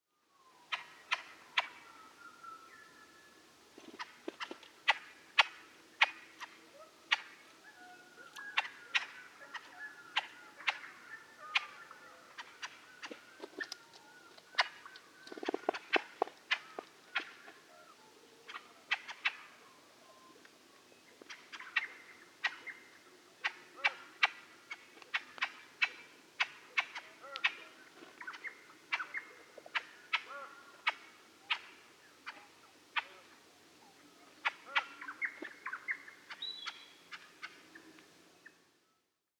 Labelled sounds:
White-eared Honeyeater (Nesoptilotis leucotis)
- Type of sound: call
- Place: Mount Moffatt, Maranoa Regional, Queensland, Australia
- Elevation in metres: 650
- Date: 2018-08-22 06:30